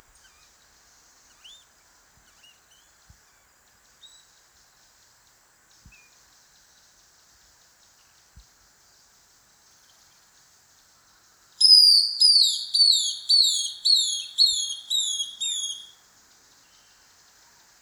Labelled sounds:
Long-tailed Broadbill (Psarisomus dalhousiae)
- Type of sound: call, song
- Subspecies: cyanicauda
- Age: adult
- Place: Route 14 - Kong Kaew Nature Study Route (near Tambon Hin Tung), Amphoe Mueang Nakhon Nayok, Chang Wat Nakhon Nayok, Thailand
- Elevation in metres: 750
- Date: 2023-12-26 17:26
- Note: Loud song near end